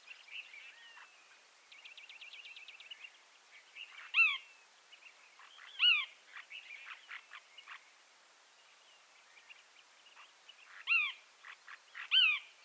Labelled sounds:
Cassin's Kingbird (Tyrannus vociferans)